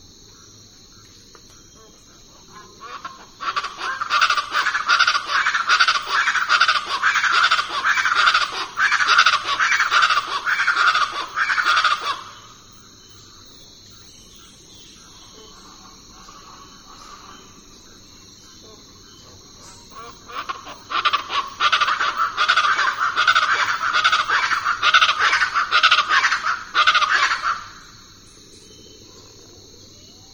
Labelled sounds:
Speckled Chachalaca (Ortalis guttata)
- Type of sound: song